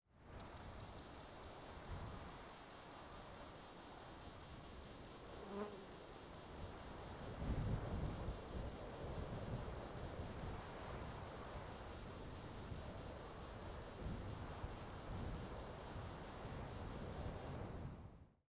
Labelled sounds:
Fat-bellied Saddle Bush-cricket (Pycnogaster jugicola)
- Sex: male
- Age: adult
- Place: Sierra Norte (near Navacerrada), Madrid, Community of Madrid, Spain
- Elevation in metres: 2000
- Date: 2016-08-14 19:05
- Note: Same individual as XC780549. Temperature unknown. ? + me66